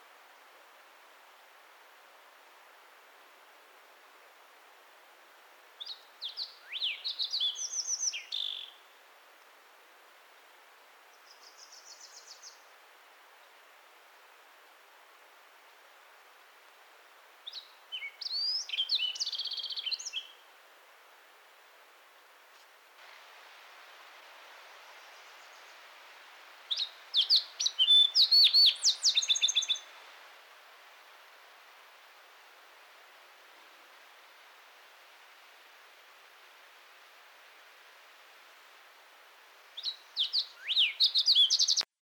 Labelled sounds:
Thick-billed Fox Sparrow (Passerella megarhyncha)
- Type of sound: song